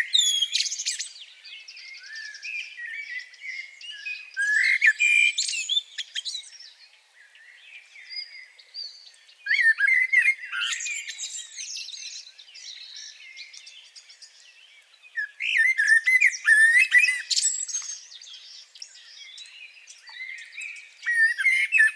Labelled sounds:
Common Blackbird (Turdus merula)
- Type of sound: song